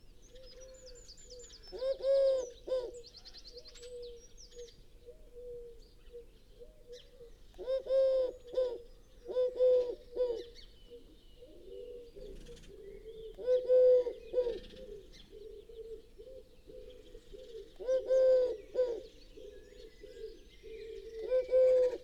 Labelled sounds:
Eurasian Collared Dove (Streptopelia decaocto)
- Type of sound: song
- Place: Ryedale District (near Helperthorpe), North Yorkshire, England, United Kingdom
- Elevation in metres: 80
- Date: 2015-05-07 05:41
- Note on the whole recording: Collared dove song? ... not filtered ... parabolic ... bird on nest